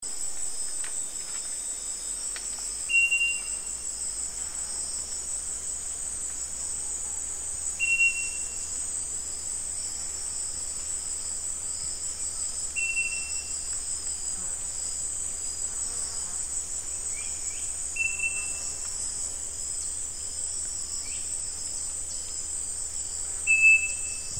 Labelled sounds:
Southern Nightingale-Wren (Microcerculus marginatus)
- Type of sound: song
- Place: San Lorenzo, Loreto, Peru
- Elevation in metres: 160
- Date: 2013-06-09 16:30